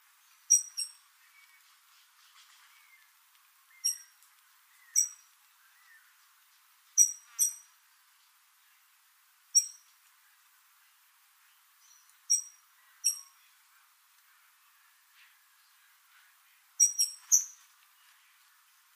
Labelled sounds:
Buff-throated Saltator (Saltator maximus)
- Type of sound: call
- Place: Reserva Ecológica de Guapi Açu (REGUA), RJ, Brazil
- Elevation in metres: 30
- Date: 2015-08-30 12:00